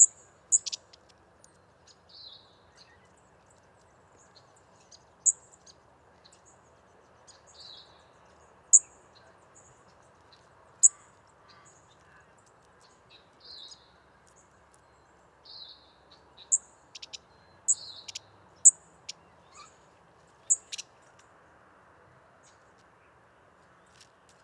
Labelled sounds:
Tasmanian Scrubwren (Sericornis humilis)
- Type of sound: call